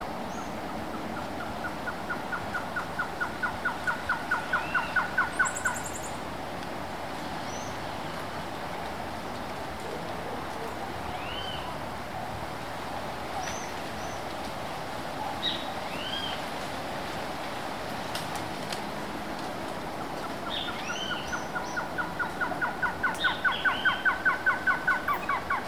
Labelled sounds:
Blue-crowned Trogon (Trogon curucui)
- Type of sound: song
- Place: Fortaleza, Fortaleza, Ceará, Brazil
- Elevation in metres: 20
- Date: 2012-01-24 07:19